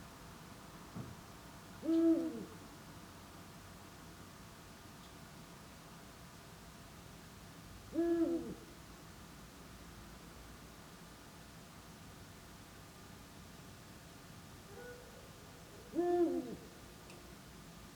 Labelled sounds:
Eurasian Eagle-Owl (Bubo bubo)